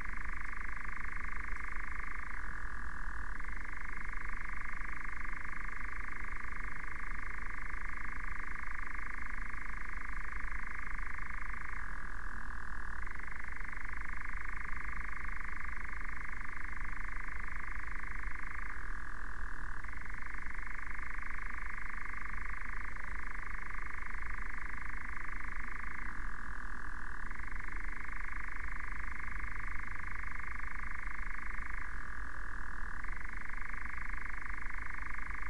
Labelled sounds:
European Nightjar (Caprimulgus europaeus)
- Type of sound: song